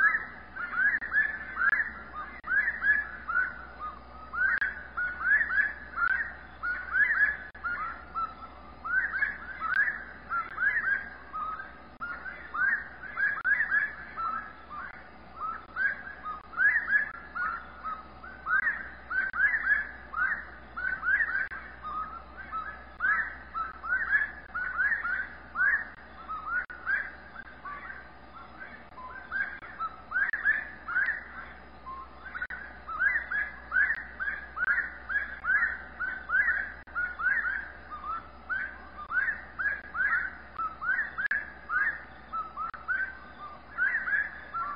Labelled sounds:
Slaty-breasted Wood Rail (Aramides saracura)
- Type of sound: call